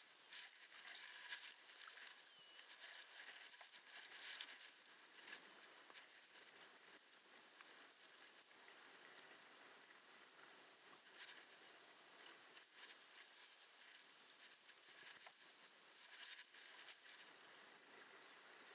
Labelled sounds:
Savannah Sparrow (Passerculus sandwichensis)
- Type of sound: call